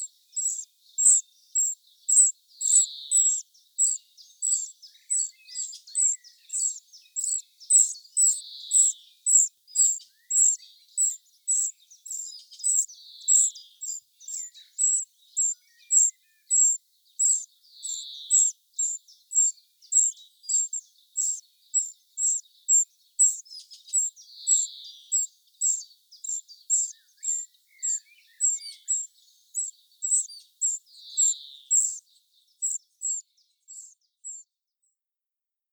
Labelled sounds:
Eurasian Wren (Troglodytes troglodytes)